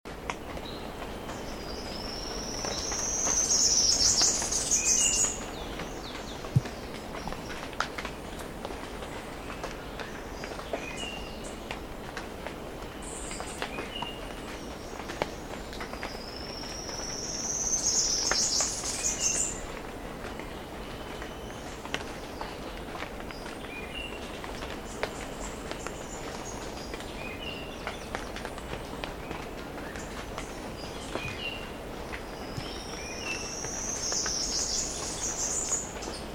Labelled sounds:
Three-striped Warbler (Basileuterus tristriatus)
- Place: PNN Cueva de los Guácharos, Colombia
- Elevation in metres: 1810
- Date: 2001-01-11